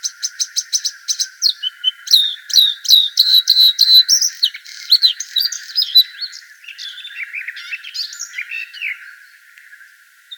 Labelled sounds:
Bluethroat (Luscinia svecica)
- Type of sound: song